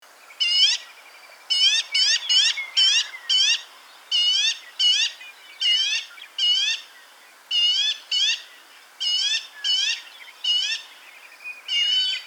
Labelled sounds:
Black-billed Magpie (Pica hudsonia)
- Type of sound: call
- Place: Oak Draw Rd, Custer State Park, South Dakota, United States
- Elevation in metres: 1200
- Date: 2015-06-24 05:53
- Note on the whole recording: Calls from a pair of birds in ponderosa pine savanna